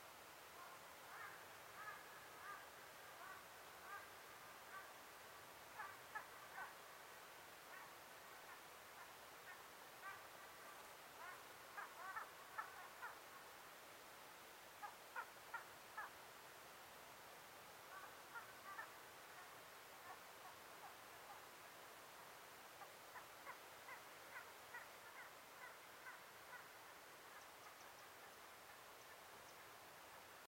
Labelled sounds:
Spanish Imperial Eagle (Aquila adalberti)